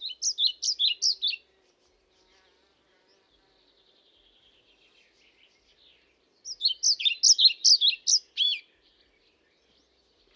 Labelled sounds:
European Pied Flycatcher (Ficedula hypoleuca)
- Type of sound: song